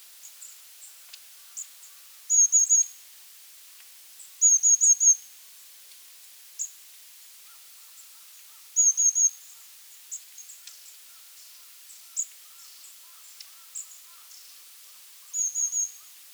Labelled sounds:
Long-tailed Tit (Aegithalos caudatus)
- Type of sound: call
- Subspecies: caudatus
- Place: Suburbs of Sapporo, Hokkaido, Japan
- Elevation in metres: 60
- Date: 2024-03-14 06:17